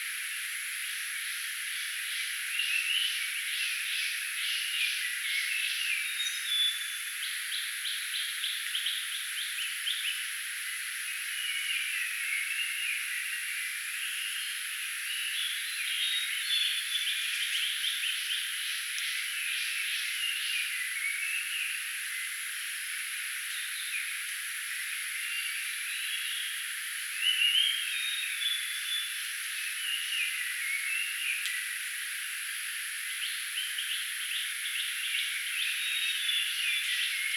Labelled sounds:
Swynnerton's Robin (Swynnertonia swynnertoni)
- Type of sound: song